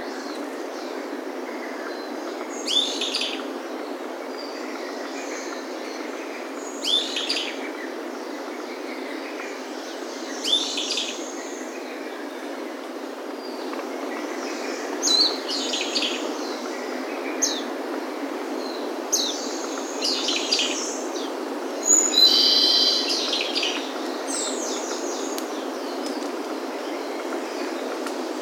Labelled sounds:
Brown-eared Bulbul (Hypsipetes amaurotis)
- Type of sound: song